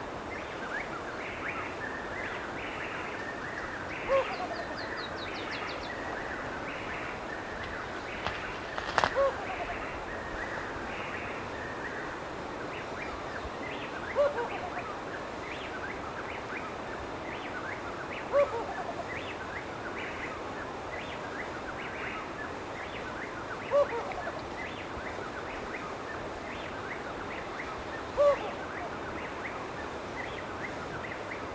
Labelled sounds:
Jocotoco Antpitta (Grallaria ridgelyi)